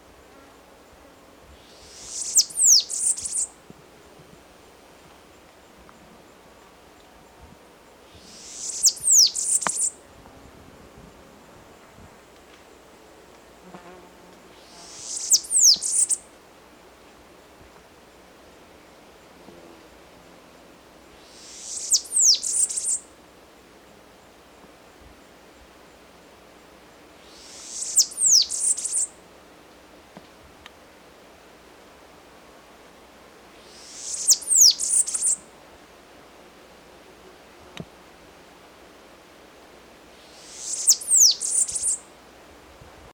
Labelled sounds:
Bananaquit (Coereba flaveola)
- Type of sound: song